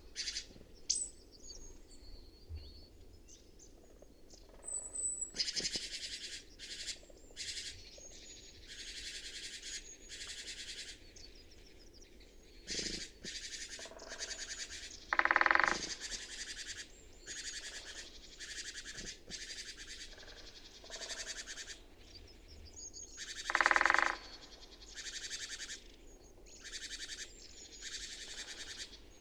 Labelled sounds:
Great Spotted Woodpecker (Dendrocopos major)
- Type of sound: drumming